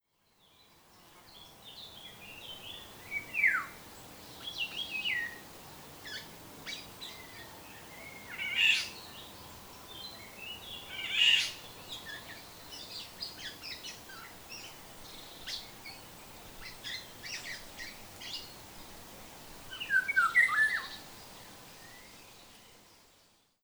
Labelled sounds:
Eurasian Golden Oriole (Oriolus oriolus)
- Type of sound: call, song, subsong
- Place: Villa Passo, TE, Italy
- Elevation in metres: 600
- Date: 2019-05-18 11:30
- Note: Warbling subsong